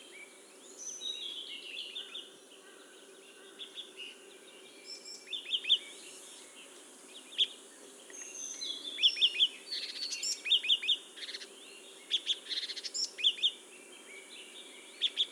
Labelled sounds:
Yellow-cheeked Tit (Machlolophus spilonotus)